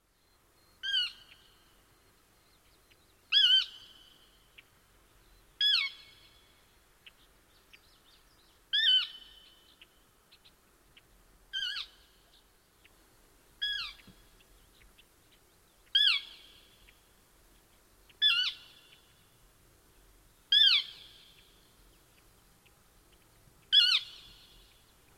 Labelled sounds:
Sora (Porzana carolina)
- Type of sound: alarm call
- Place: Cariboo H (near Mahood Falls), Cariboo, British Columbia, Canada
- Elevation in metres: 750
- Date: 1985-07-07 07:00